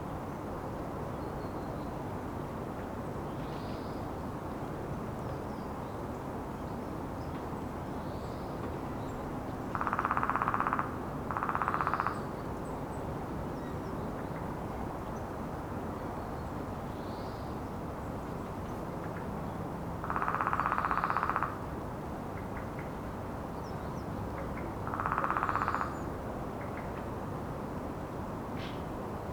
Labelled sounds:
Lesser Spotted Woodpecker (Dryobates minor)
- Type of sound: drumming